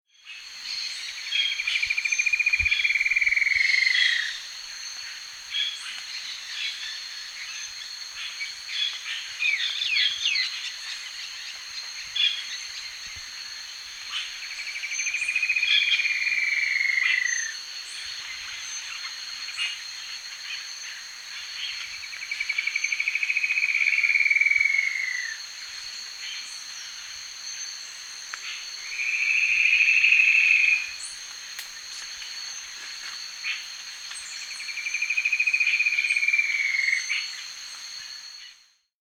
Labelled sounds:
Leaden Antwren (Myrmotherula assimilis)
- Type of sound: song
- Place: Padre Island near Cumaceba lodge, Loreto, Peru
- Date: 2010-07-29 6:30